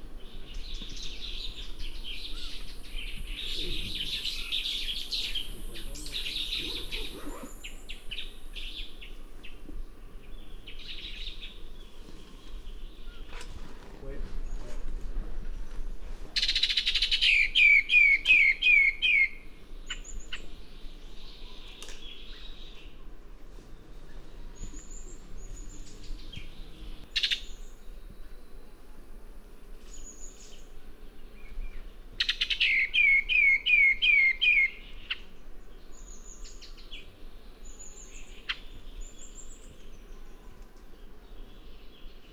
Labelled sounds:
Long-billed Bernieria (Bernieria madagascariensis)
- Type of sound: song